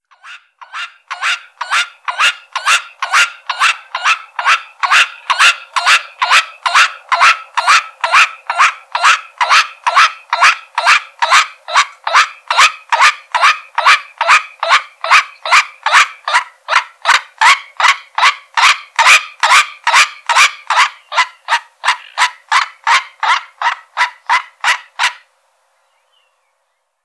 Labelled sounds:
Northern Black Korhaan (Afrotis afraoides)
- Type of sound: alarm call
- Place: Klerksdorp, Southern DC, North West, South Africa
- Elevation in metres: 1300
- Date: 2018-01-18 04:00
- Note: Calling from ground. Did not take flight